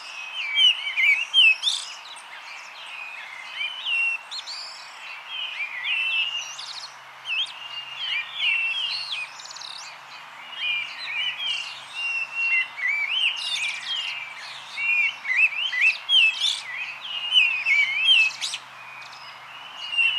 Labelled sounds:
Great Thrush (Turdus fuscater)
- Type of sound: song